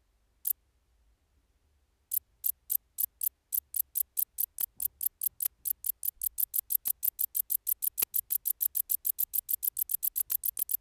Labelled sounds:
Wartbiter (Decticus verrucivorus)
- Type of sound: calling song